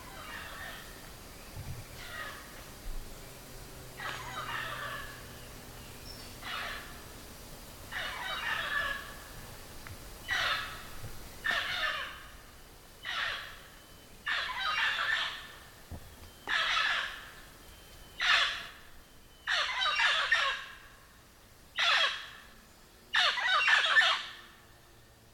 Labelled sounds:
Southern Mealy Amazon (Amazona farinosa)